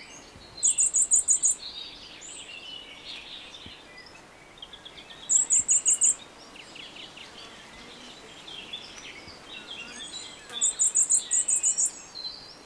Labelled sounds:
Goldcrest (Regulus regulus)